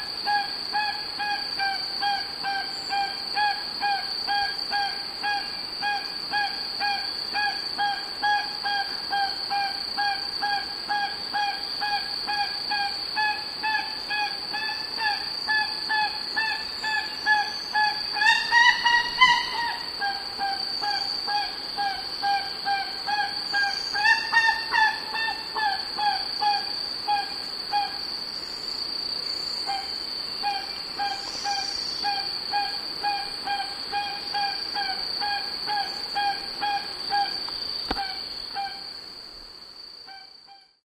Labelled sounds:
Crested Guan (Penelope purpurascens)
- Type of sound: call